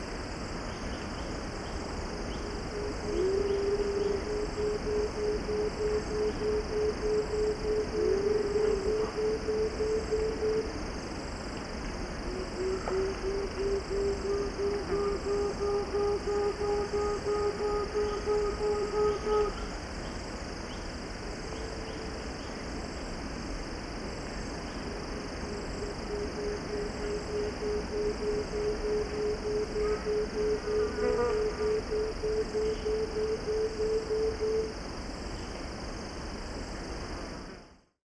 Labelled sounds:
Stephan's Emerald Dove (Chalcophaps stephani)